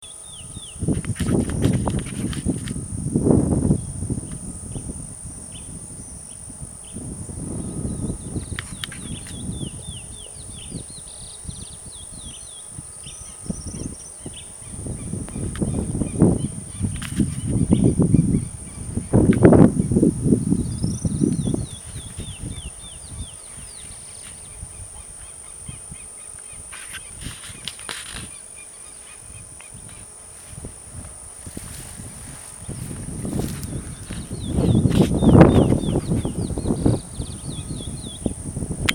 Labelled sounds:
Chestnut-bellied Seed Finch (Sporophila angolensis)
- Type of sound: song
- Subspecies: angolensis
- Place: São Francisco do Sul, Santa Catarina, Brazil
- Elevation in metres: 10
- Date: 2012-11-01 11:30